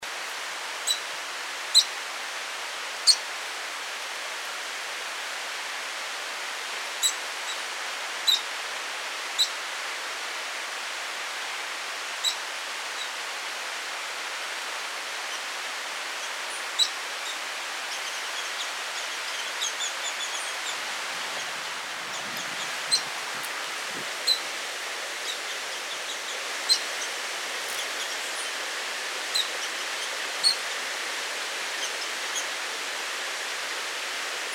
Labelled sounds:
Orange-banded Flycatcher (Nephelomyias lintoni)
- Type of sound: call
- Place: Huancabamba, Piura, Peru
- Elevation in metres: 2800
- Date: 2014-06-15 08:00
- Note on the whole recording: Calls in response to playback from a group of 5 (same as in XC184220 ) moving through the subcanopy of temperate cloudforest. Strong wind and light rain